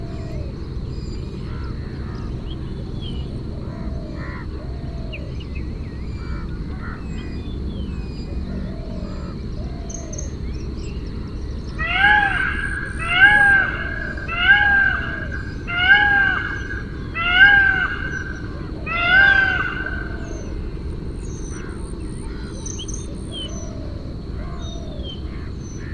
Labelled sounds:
Indian Peafowl (Pavo cristatus)
- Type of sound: alarm call, call
- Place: Bardez (near Donwaddo, Salvador Do Mundo, Bardez), North Goa, Goa, India
- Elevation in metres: 0
- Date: 2016-11-16 10:30